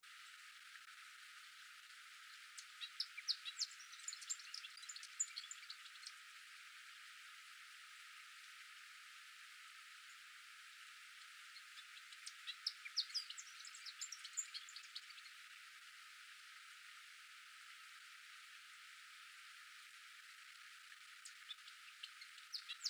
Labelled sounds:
Golden-rumped Euphonia (Chlorophonia cyanocephala)
- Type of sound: song
- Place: Cajamarca, Cajamarca, Peru
- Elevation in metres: 2900
- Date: 2018-09-12 12:00